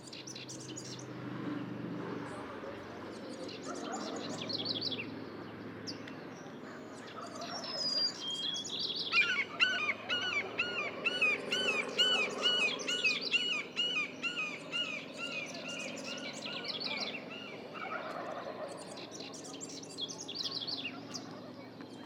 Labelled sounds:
Red-shouldered Hawk (Buteo lineatus)
- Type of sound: call